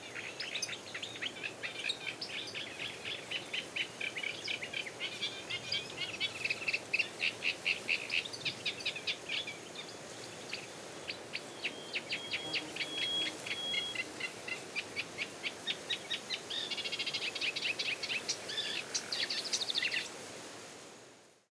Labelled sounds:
Eurasian Reed Warbler (Acrocephalus scirpaceus)
- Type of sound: song